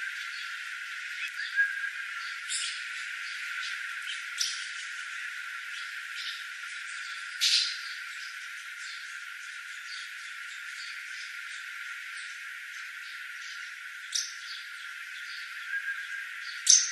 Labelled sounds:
Common House Martin (Delichon urbicum)